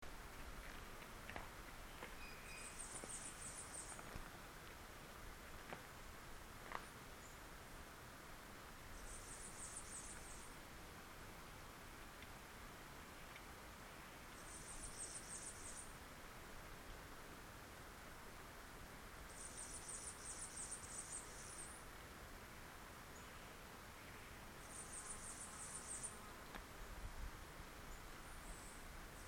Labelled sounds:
Bananaquit (Coereba flaveola)
- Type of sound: song
- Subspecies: mexicana
- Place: San Pedro Sula, Departamento de Cortés, Honduras
- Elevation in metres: 1500
- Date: 2019-04-05 09:00